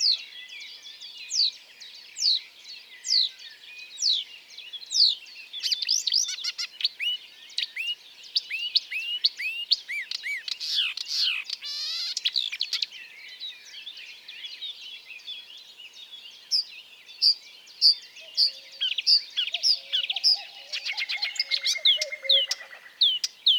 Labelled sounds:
Marsh Warbler (Acrocephalus palustris)